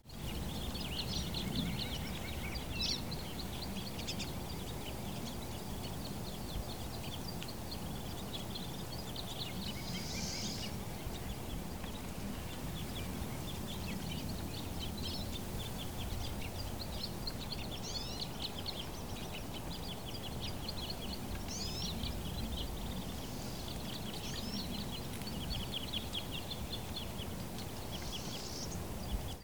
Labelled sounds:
Pine Siskin (Spinus pinus)
- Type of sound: call, song
- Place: Genesee Mountain Park, Jefferson County, Colorado, United States
- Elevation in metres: 2500
- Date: 2016-04-20 07:26
- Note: A group of Pine Siskin were moving through the Ponderosa canopy. Estimated group size was 20. They were feeding on the pine seeds in the cones. Some snow was on the ground but was melting rapidly